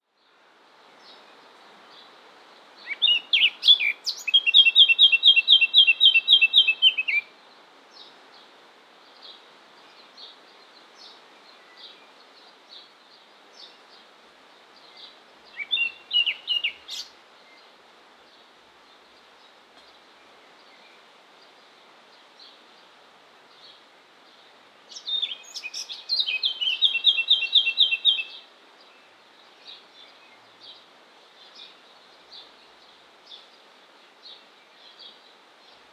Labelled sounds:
Eurasian Blackcap (Sylvia atricapilla)
- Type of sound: aberrant, song
- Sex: male
- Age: adult
- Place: Graz, Graz, Steiermark, Austria
- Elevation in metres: 360
- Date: 2021-06-30 04:45
- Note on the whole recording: Male heard for three days at the same location, singing almost exclusively this "leiern"-like variant